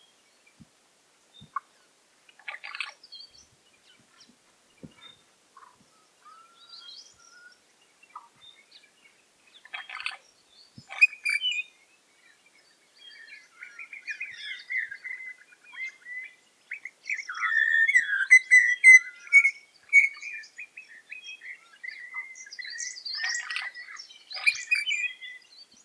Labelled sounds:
Spiny-cheeked Honeyeater (Acanthagenys rufogularis)